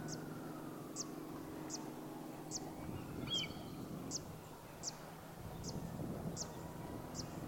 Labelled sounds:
Zitting Cisticola (Cisticola juncidis)
- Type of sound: song
- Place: O Baixo Miño (near La Guardia), Pontevedra, Galicia, Spain
- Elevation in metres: 0
- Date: 2023-04-09 09:00